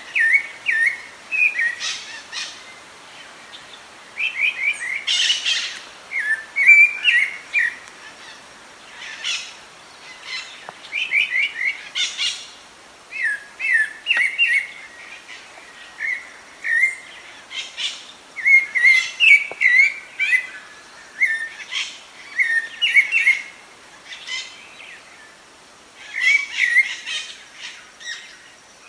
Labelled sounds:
Pale-breasted Thrush (Turdus leucomelas)
- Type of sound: song